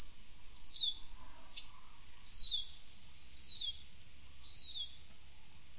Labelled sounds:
Eurasian Siskin (Spinus spinus)
- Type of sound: flight call
- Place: Miszkowice (near Bukówka), Kamienna Góra County, Lower Silesian Voivodeship, Poland
- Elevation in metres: 550
- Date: 2020-10-10 8:15